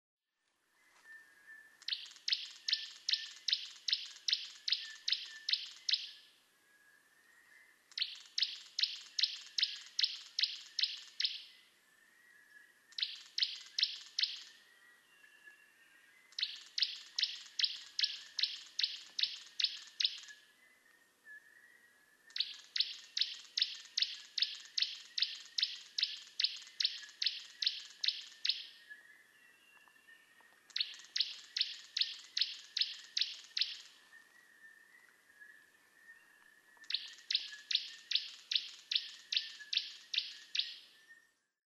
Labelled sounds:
Green-backed Camaroptera (Camaroptera brachyura)
- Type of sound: song
- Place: Xumeni Forest, Kwazulu-Natal, South Africa
- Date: 2014-10-30 10:00